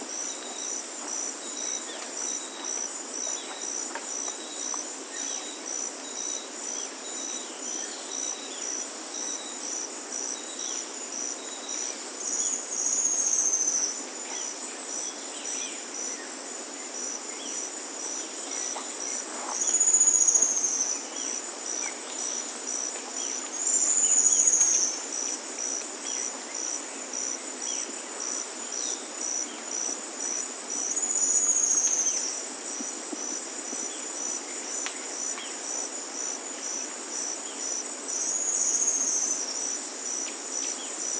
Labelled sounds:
Rufous-backed Stipplethroat (Epinecrophylla haematonota)
- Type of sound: song